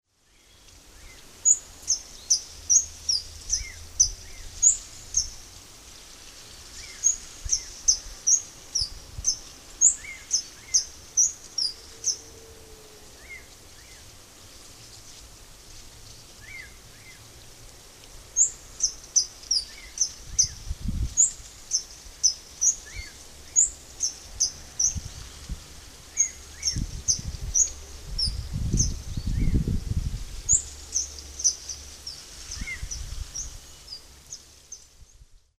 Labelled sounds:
Green-and-white Hummingbird (Elliotomyia viridicauda)
- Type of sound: call
- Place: Machu Picchu, Cuzco, Peru
- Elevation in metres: 2000
- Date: 2011-11-06 6:00
- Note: A hummingbird